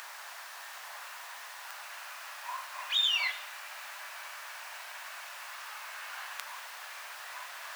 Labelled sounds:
Eurasian Wigeon (Mareca penelope)
- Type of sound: nocturnal flight call
- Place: Aljarafe (near Sanlúcar la Mayor), Sevilla, Andalucía, Spain
- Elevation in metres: 140
- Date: 2022-12-25 22:50